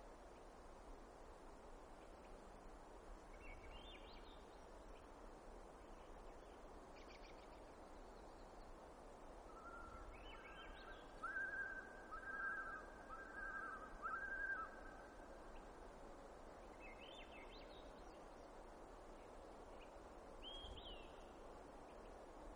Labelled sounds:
Common Loon (Gavia immer)
- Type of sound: call